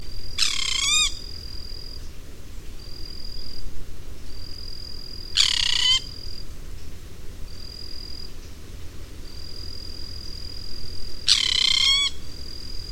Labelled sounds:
Boat-billed Flycatcher (Megarynchus pitangua)
- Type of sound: call
- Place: Amatlan, Veracruz, Mexico
- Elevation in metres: 700
- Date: 2014-01-19 12:30